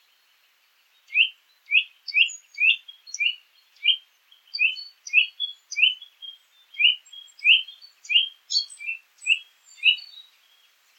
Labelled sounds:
Eurasian Nuthatch (Sitta europaea)
- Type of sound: call
- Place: Liffré, Ille-et-Vilaine, Bretagne, France
- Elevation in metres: 80
- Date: 2021-01-29 10:48
- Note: forest with all kinds of trees